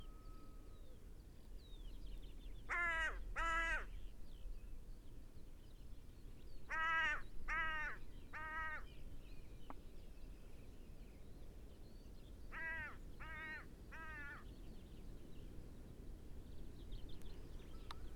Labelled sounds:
Carrion Crow (Corvus corone)
- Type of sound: call, flight call
- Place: Ryedale District (near West Lutton), North Yorkshire, England, United Kingdom
- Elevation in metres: 90
- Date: 2017-03-05 07:13
- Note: Crow calls ... not filtered ... parabolic ... background noise